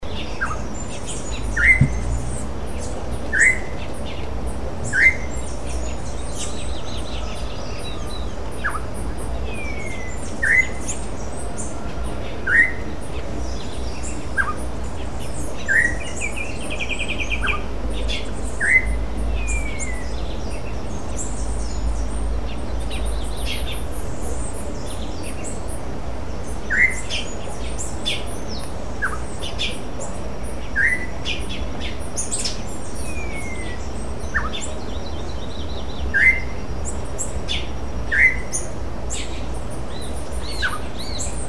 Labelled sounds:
Black-striped Sparrow (Arremonops conirostris)
- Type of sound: song
- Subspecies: striaticeps
- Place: Pichincha: Mindo 1275 m, Ecuador
- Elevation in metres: 1275
- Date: 2023-04-01 09:59